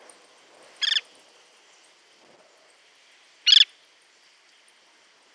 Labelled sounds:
Collared Pratincole (Glareola pratincola)
- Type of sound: call, flight call
- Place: Arles, Bouches-du-Rhône, Provence-Alpes-Côte d'Azur, France
- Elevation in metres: 0
- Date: 2017-07-09 16:00